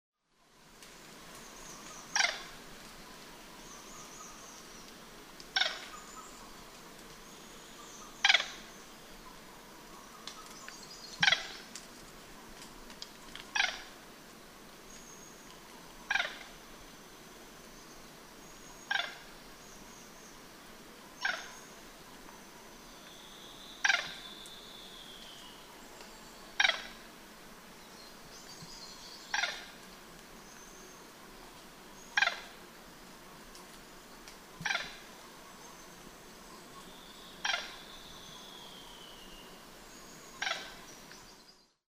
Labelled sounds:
Blue Coua (Coua caerulea)
- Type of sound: call
- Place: Ranomafana National Park, Fianarantsoa, Madagascar
- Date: 2012-10-21 10:00